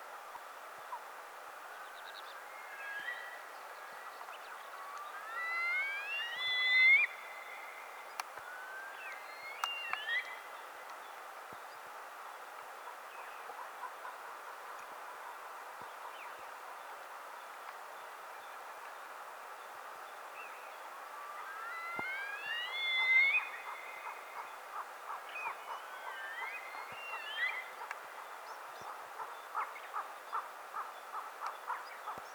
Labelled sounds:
Altai Snowcock (Tetraogallus altaicus)